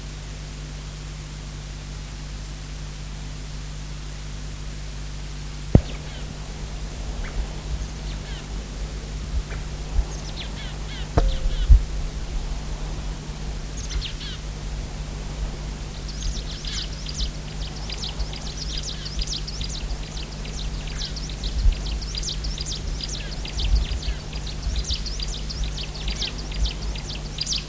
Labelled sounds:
Pere David's Tit (Poecile davidi)
- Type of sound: call